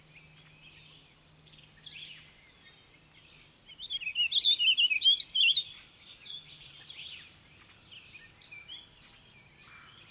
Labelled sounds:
Warbling Vireo (Vireo gilvus)
- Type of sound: song
- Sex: male
- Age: adult
- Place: Smith Bay, Land Between the Lakes, Lyon County, Kentucky, United States
- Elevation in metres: 110
- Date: 2023-05-23 10:30
- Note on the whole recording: Male singing from nest while incubating